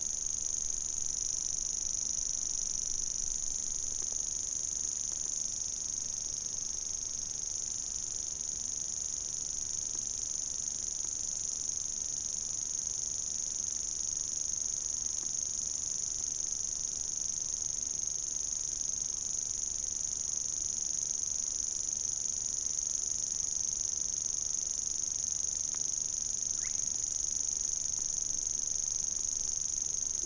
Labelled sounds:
Common Grasshopper Warbler (Locustella naevia)
- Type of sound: song